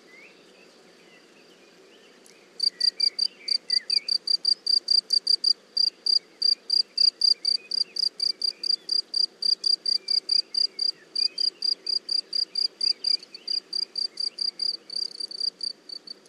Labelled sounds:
Field Cricket (Gryllus campestris)